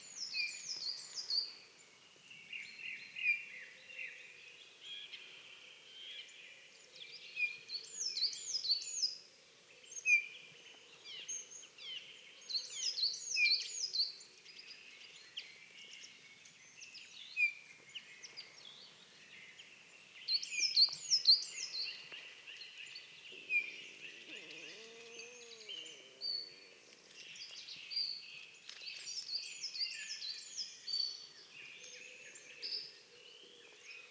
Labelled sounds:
Eurasian Bullfinch (Pyrrhula pyrrhula)
- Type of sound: song
- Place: Grande-Rivière Château, Jura, Bourgogne-Franche-Comté, France
- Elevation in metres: 1100
- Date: 2021-03-28 08:00